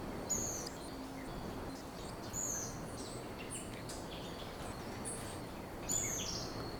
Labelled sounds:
Variegated Flycatcher (Empidonomus varius)
- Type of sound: song
- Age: adult
- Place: São Sebastião, Praia da Juréia São Paulo-SP Brasil, Brazil
- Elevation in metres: 10
- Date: 2022-09-27 6:52
- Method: in the hand